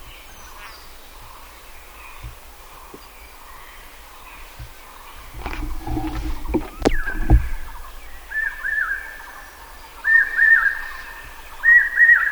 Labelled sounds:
Large Hawk-Cuckoo (Hierococcyx sparverioides)
- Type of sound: song